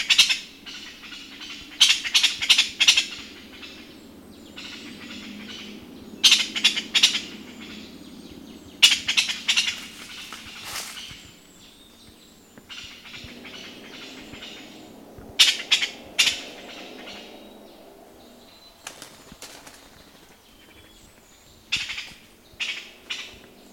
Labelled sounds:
Bay Woodpecker (Blythipicus pyrrhotis)
- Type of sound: call
- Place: KM21, Doi Angkhang, Chiang Mai, Thailand
- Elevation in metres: 1750
- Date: 2014-03-01 18:15
- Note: 4 birds together. Evergreen forest with bamboo, below km 21, northeast of Ban Luang , at 1750m. Dusk